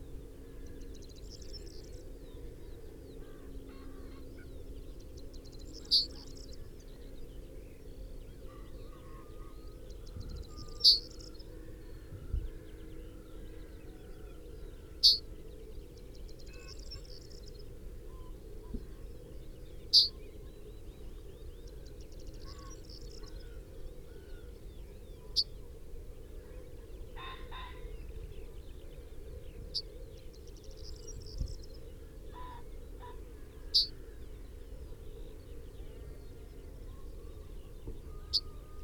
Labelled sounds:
Yellowhammer (Emberiza citrinella)
- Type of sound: call